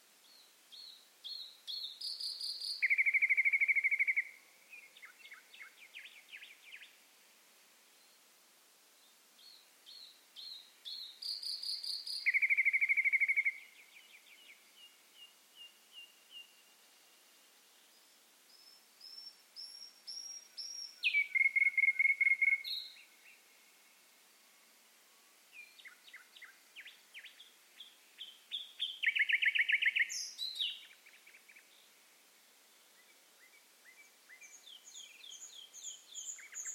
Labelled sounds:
Common Nightingale (Luscinia megarhynchos)
- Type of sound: song